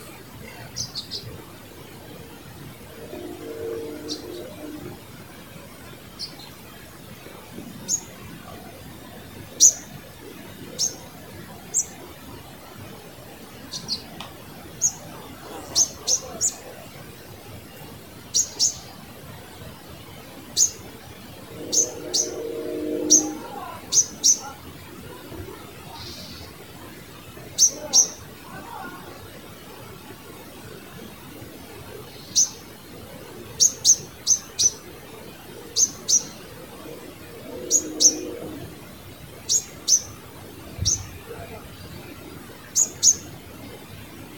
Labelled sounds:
Chinese Beautiful Rosefinch (Carpodacus davidianus)
- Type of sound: call
- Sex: male
- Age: adult
- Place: 千灵山, Beijing, China
- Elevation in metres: 100
- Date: 2022-04-05 08:12